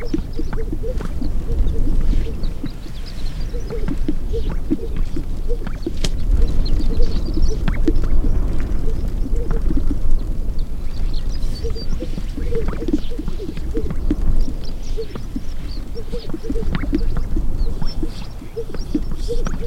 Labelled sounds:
Sage Grouse (Centrocercus urophasianus)